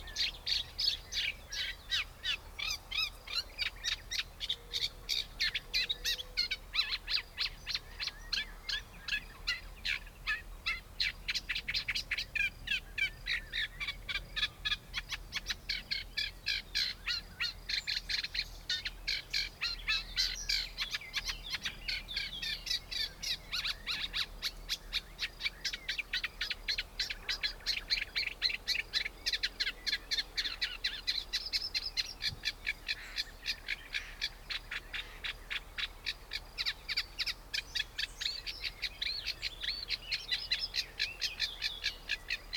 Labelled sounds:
Eurasian Reed Warbler (Acrocephalus scirpaceus)
- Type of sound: song
- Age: adult
- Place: La Puye, Vienne, Poitou-Charentes, France
- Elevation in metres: 110
- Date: 2011-06-06 08:00